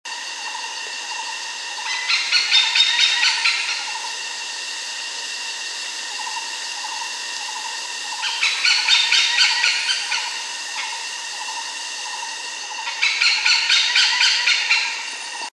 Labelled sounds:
Oriental Pied Hornbill (Anthracoceros albirostris)
- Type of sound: song
- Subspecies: albirostris
- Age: adult
- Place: Cát Tiên National Park, Tân Phú, Dong Nai, Vietnam
- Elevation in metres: 130
- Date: 2023-03-23 10:00